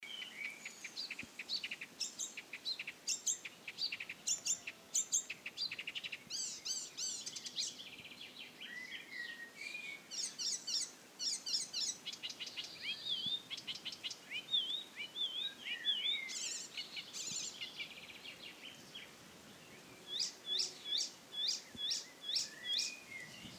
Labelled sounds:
Icterine Warbler (Hippolais icterina)
- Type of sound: song
- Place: Geuldal - Zuid van Epen, Netherlands
- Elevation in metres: 150
- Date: 2010-06-16 06:40
- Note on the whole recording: Same one as XC56947